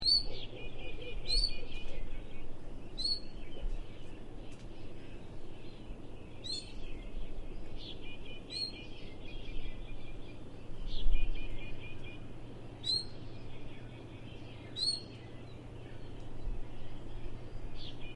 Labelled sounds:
Galapagos Mockingbird (Mimus parvulus)
- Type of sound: call
- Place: Camino a Bahia Tortuga, Puerto Ayora, Santa Cruz, Galapagos, Ecuador
- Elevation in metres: 20
- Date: 2011-04-01 06:13
- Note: begging calls from a juvenile